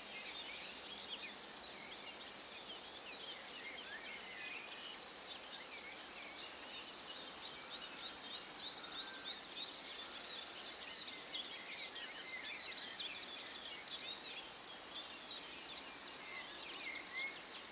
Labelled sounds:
Savi's Warbler (Locustella luscinioides)